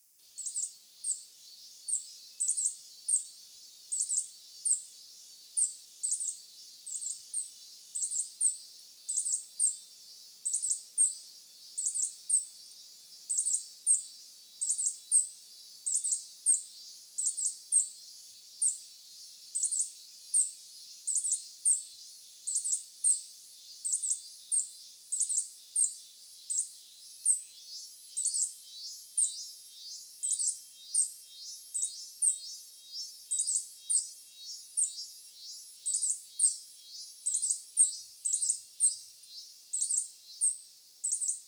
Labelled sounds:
Great-billed Hermit (Phaethornis malaris)
- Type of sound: song